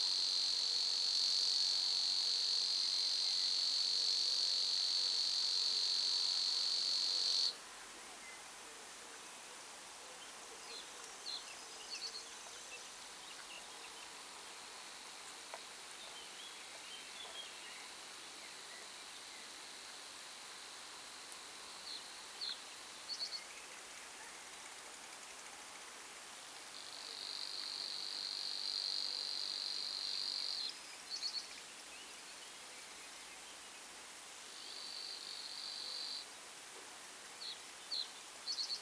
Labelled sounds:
Savi's Warbler (Locustella luscinioides)